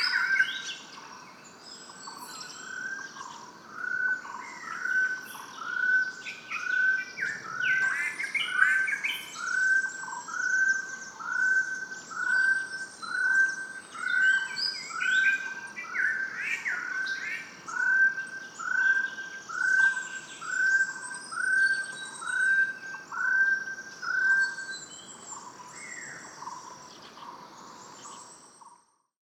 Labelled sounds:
Malayan Partridge (Arborophila campbelli)
- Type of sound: song